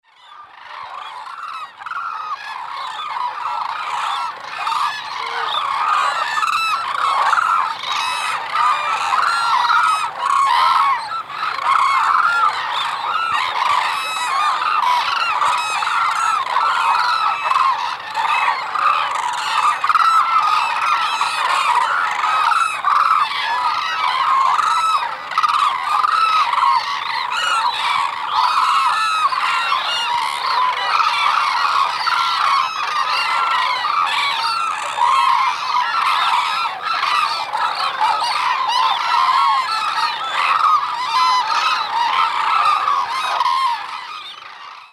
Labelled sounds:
Hooded Crane (Grus monacha)
- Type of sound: song
- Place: Arasaki, Japan
- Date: 2005-12-02